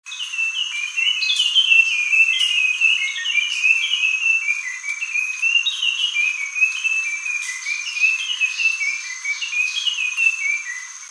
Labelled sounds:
Puff-throated Babbler (Pellorneum ruficeps)
- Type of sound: song
- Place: Tambon Tha Sala, Amphoe Phu Ruea, Chang Wat Loei, Thailand
- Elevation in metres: 800
- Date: 2017-07-23 07:30